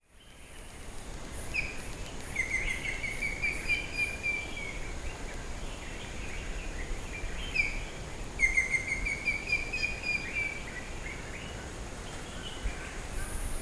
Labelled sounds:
Blue-breasted Kingfisher (Halcyon malimbica)
- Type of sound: song
- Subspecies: malimbica
- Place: Mabira Forest Reserve (The Rain Forest Lodge), Buikwe district, Uganda
- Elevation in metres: 1300
- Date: 2013-12-01 11:30